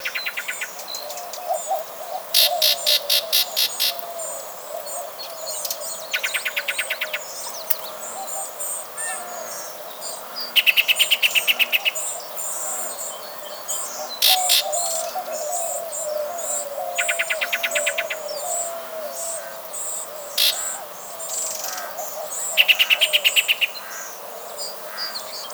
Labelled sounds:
Yellow-breasted Chat (Icteria virens)
- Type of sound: song
- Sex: male
- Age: adult
- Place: El Rio Preserver, Pima County, Arizona, United States
- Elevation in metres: 650
- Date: 2023-06-03 07:30
- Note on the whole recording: Trimmed, normalized, with some HP filtering. Bird vocalizing from mixed forest of tamarisk and willow at wetland edge. Doves were plentiful in the area, and there are begging calls of some species I was not able to ascertain